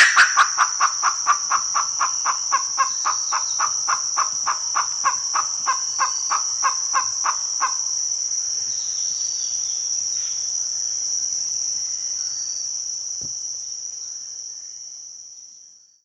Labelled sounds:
Malayan Peacock-Pheasant (Polyplectron malacense)
- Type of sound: call